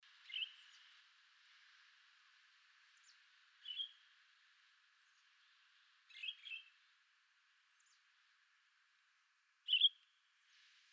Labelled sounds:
Pine Grosbeak (Pinicola enucleator)
- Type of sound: call
- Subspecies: montana
- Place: Bald Mountain, Uinta Mountains, Summit County, Utah, United States
- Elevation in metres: 3200
- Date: 2018-06-15 16:32